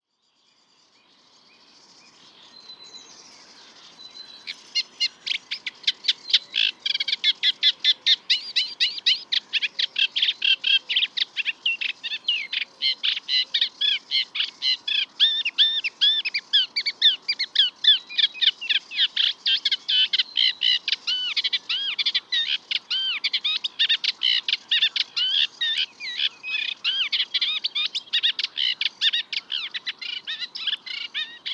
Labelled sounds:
Eurasian Reed Warbler (Acrocephalus scirpaceus)
- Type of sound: song
- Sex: male
- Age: adult
- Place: Fysingen, Sigtuna Municipality, Stockholms län, Sweden
- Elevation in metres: 0
- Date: 2023-05-21 09:30